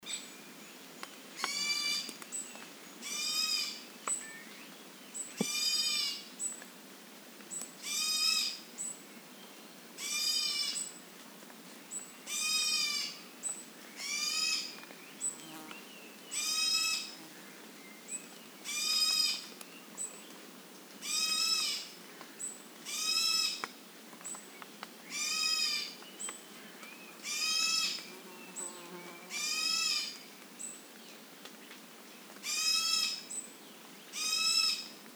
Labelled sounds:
Black Bulbul (Hypsipetes leucocephalus)
- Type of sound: call
- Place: Dongzhai Nature Reserve (disused road through forest), Henan Province, China
- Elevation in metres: 280
- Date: 2014-06-16 06:50